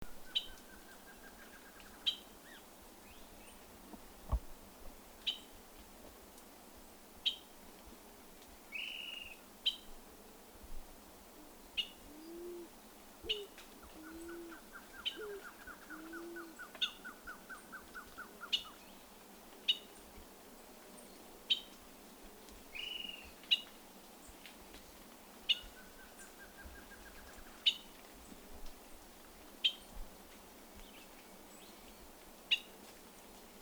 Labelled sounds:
White-lined Tanager (Tachyphonus rufus)
- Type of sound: call
- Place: Conde, State of Bahia, Brazil
- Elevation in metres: 100
- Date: 2014-02-02 06:00
- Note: FCF762 - Fonoteca Casa da Floresta